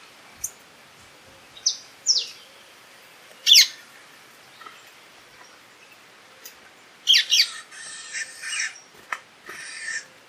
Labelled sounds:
Violaceous Euphonia (Euphonia violacea)
- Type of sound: song